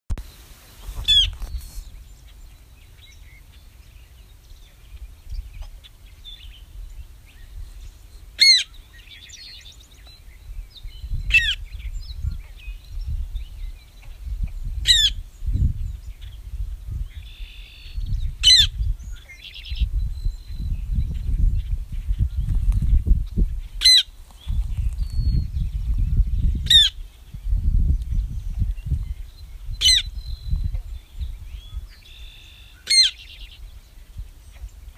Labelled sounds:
Virginia Rail (Rallus limicola)
- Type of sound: alarm call
- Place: Woodland, Burlington County, New Jersey, United States
- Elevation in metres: 30
- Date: 2016-07-02 07:47